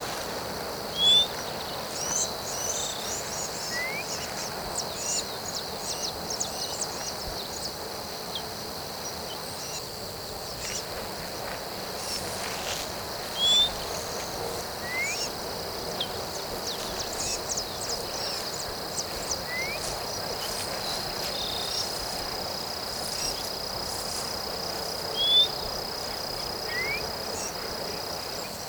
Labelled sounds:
White Monjita (Xolmis irupero)
- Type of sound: call
- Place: Laguna, Santa Catarina, Brazil
- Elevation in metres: 0
- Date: 2014-01-23 06:30